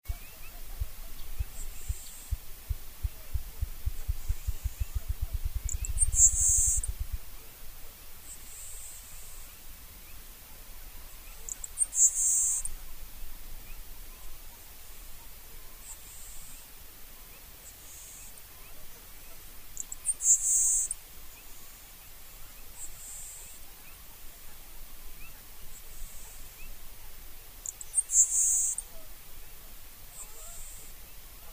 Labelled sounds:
LeConte's Sparrow (Ammospiza leconteii)
- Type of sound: song
- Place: Invermay No. 305 (near Invermay), Division No. 9, Saskatchewan, Canada
- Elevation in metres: 550
- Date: 2013-06-01 00:00
- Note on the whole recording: Songs with initial tick notes. Uploaded by Ian Cruickshank